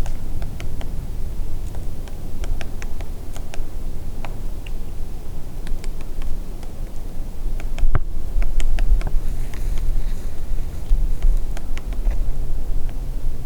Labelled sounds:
Hairy Woodpecker (Leuconotopicus villosus)
- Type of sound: call